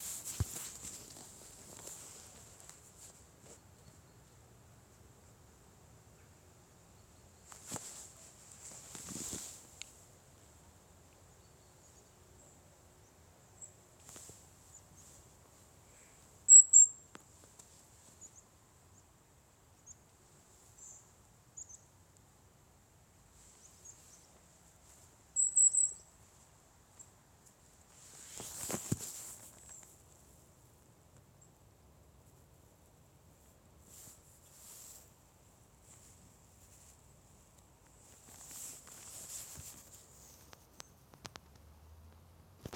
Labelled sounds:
Meadow Pipit (Anthus pratensis)
- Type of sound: flight call
- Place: Gmina Kęty (near Kęty), Powiat oświęcimski, Małopolskie, Poland
- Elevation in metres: 280
- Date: 2022-10-21 11:58
- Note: Flying above urban area